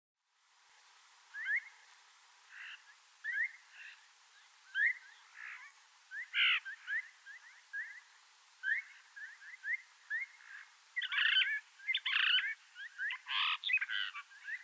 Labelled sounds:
Phainopepla (Phainopepla nitens)
- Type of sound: call, song
- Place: Clark's Dry Lake, Borrego Springs, San Diego County, California, United States
- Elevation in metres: 180
- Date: 2013-02-28 09:17
- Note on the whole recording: dozens of Phainopeplas live in Mesquite grove, many are vocalizing